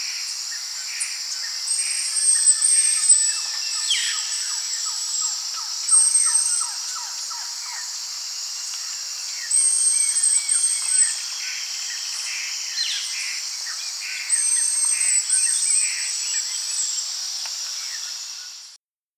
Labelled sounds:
Masked Tanager (Stilpnia nigrocincta)
- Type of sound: call
- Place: Sani Lodge, Sucumbíos, Ecuador
- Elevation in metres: 240
- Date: 2019-06-07 10:00
- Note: the high ptiched "see"-calls, same inds. as XC479926 adult + juv./immature bird